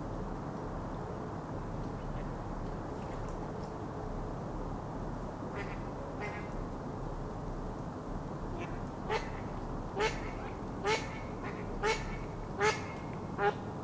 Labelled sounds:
Mallard (Anas platyrhynchos)
- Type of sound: call